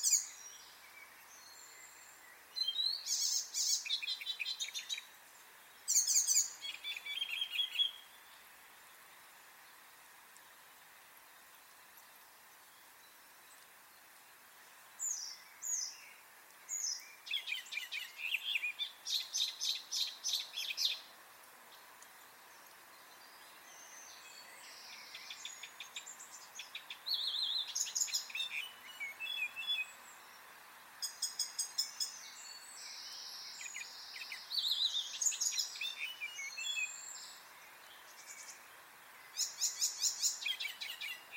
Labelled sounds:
Icterine Warbler (Hippolais icterina)
- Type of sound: song